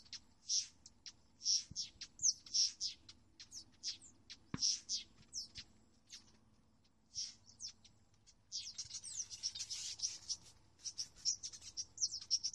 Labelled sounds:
Black-headed Weaver (Ploceus melanocephalus)